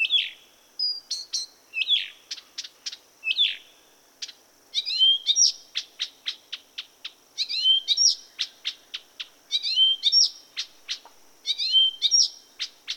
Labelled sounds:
Blyth's Reed Warbler (Acrocephalus dumetorum)